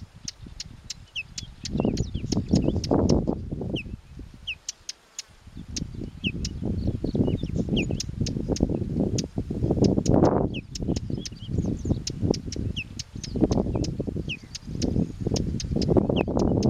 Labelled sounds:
Whinchat (Saxicola rubetra)
- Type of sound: song